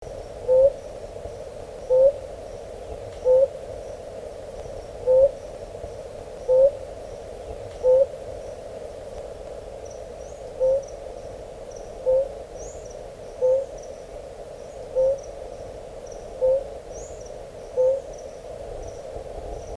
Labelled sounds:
Blue Ground Dove (Claravis pretiosa)
- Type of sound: call
- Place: Fazenda Trilhas do Sol, Rio Negro - MS, Brazil
- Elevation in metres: 400
- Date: 2011-03-08 12:23
- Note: Lifer, birding with Eduardo Patrial